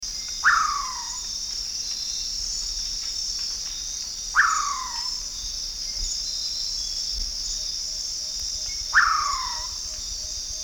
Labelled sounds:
Ocellated Poorwill (Nyctiphrynus ocellatus)
- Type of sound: song
- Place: Cristalino Jungle Lodge, MT, Brazil
- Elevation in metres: 240
- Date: 2004-05-02
- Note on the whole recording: Previously published on AVoCet as AV10079. Certainty: 100%. ID determined by: not specifically indicated; recordist normally sees birds recorded and indicates if any question; distinctive. GPS: Google Earth